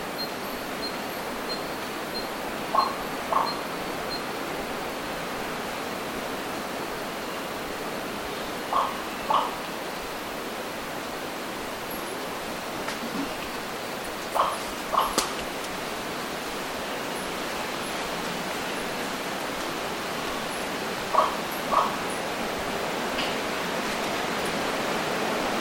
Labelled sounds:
Cinnabar Boobook (Ninox ios)
- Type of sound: song